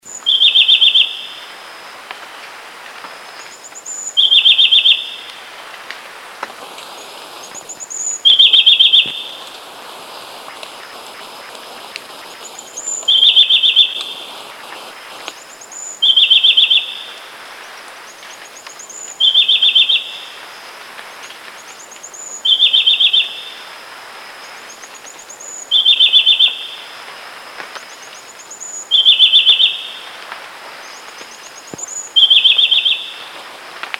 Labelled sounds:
White-breasted Wood Wren (Henicorhina leucosticta)
- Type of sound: song
- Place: Sucumbíos: Chandiquia, Sinangué, Lumbaqui, Gonzalo Pizarro, Ecuador
- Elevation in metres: 925
- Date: 1993-05-17